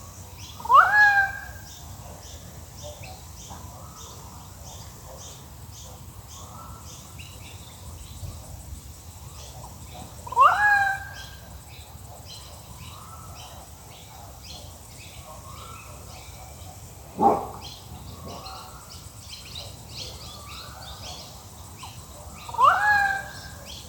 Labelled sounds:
Pied Currawong (Strepera graculina)
- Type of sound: call
- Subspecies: graculina
- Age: adult
- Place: Chermside Hills Reserve (near Chermside West), Brisbane City, Queensland, Australia
- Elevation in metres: 40
- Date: 2020-11-21 07:25